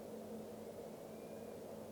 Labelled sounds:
Eurasian Stone-curlew (Burhinus oedicnemus)
- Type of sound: nocturnal flight call
- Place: Saja and Nansa valleys (near Puente San Miguel), Cantabria, Cantabria, Spain
- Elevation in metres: 40
- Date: 2020-03-26 01:37
- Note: The bird that I recorded yesterday has been finally identified!